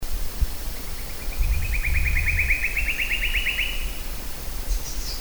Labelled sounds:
Black-billed Sicklebill (Drepanornis albertisi)
- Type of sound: song
- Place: Syoubri, Arfak Mountains, Papua, Indonesia
- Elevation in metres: 1500
- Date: 2008-08-24